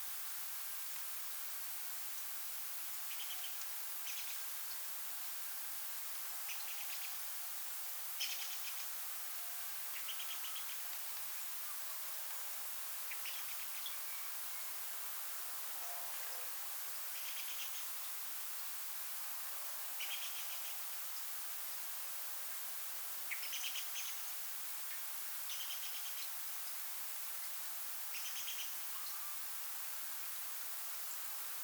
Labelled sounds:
Common Blackbird (Turdus merula)
- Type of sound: aberrant, alarm call
- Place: Ida Gerhard, Netherlands
- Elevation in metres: 10
- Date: 2020-08-15 05:55
- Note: reminds a bit of a Ring Ouzel